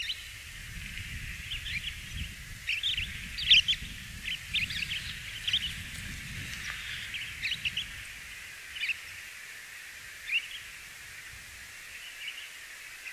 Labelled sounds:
Bright-rumped Yellow Finch (Sicalis uropigyalis)
- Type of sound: call
- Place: Llanganuco lake area, Ancash, Peru
- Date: 2008-07-25 12:00
- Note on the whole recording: ID certainty 100%. (Archiv. tape 532 side A track 92 seq. A)